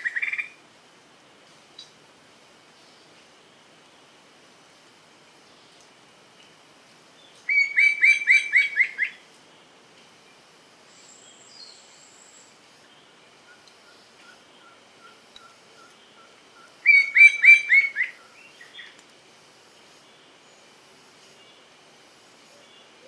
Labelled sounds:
Cream-colored Woodpecker (Celeus flavus)
- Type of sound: song